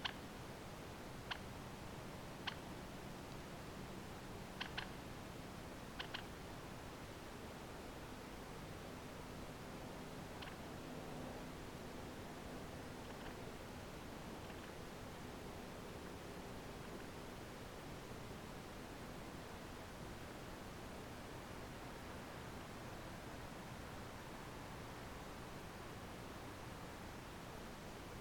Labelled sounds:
Common Moorhen (Gallinula chloropus)
- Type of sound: nocturnal flight call